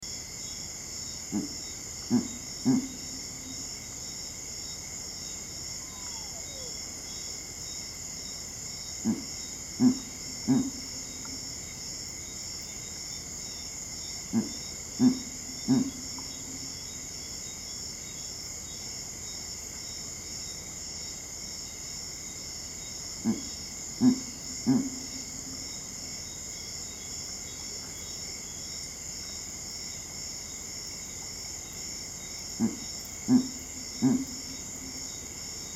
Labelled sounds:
Verreaux's Eagle-Owl (Bubo lacteus)
- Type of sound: call
- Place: Wassadougou, Tambacounda, Tambacounda, Senegal
- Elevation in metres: 20
- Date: 2017-11-16 10:00
- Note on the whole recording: Recorded at Campement de Wassadou. There was one bird calling from a tree right in the middle of the camp, and another one calling from a few kilometers away